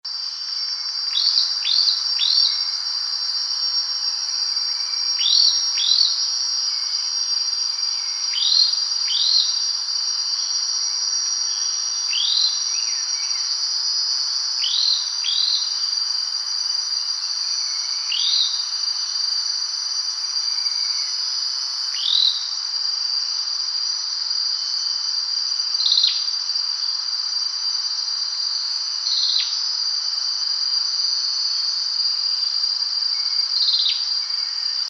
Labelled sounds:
Dark-necked Tailorbird (Orthotomus atrogularis)
- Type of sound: song
- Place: Bukit Timah Nature Reserve, Singapore
- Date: 2020-04-01 09:57
- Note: Very loud and annoying cicadas